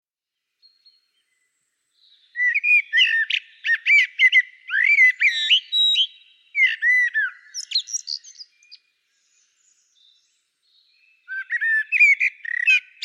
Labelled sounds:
Common Blackbird (Turdus merula)
- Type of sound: song
- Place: Hoge Venen, Liége, Belgium
- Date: 2008-04-12 20:30